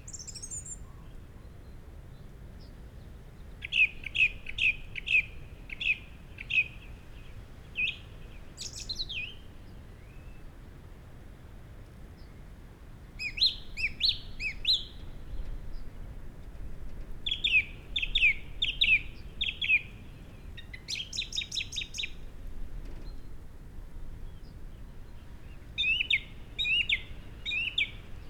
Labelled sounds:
Song Thrush (Turdus philomelos)
- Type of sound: song